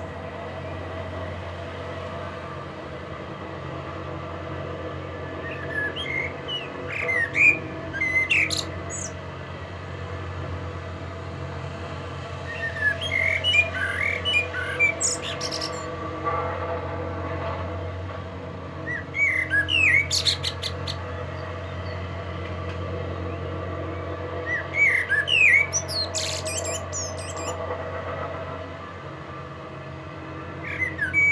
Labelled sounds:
Common Blackbird (Turdus merula)
- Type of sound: song